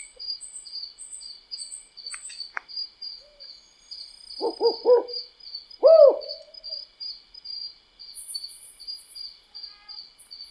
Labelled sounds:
Rufous-banded Owl (Strix albitarsis)
- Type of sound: song